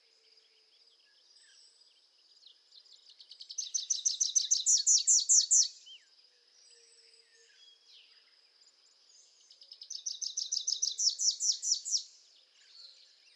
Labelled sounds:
Rufous-capped Warbler (Basileuterus rufifrons)
- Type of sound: song